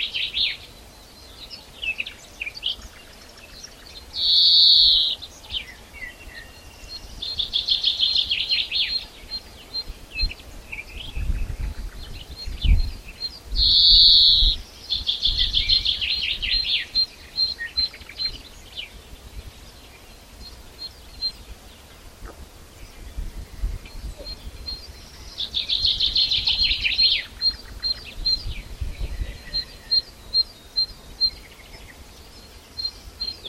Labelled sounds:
European Greenfinch (Chloris chloris)
- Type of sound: call